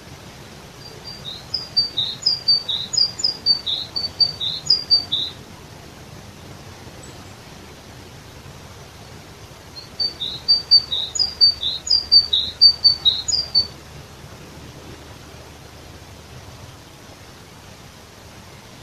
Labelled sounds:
Great Tit (Parus major)
- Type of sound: song